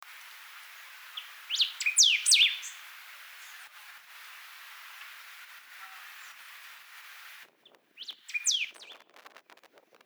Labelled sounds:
Golden-billed Saltator (Saltator aurantiirostris)
- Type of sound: song
- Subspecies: aurantiirostris
- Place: Salta, Capital, Salta, Argentina
- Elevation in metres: 1400
- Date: 2017-09-29 18:00
- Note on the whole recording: Natural song recorded from back porch of Selva Montana Lodge in San Lorenzo. Saltator singing from tree branch about 10 meters away. Lodge is on the edge of the nearby montane forest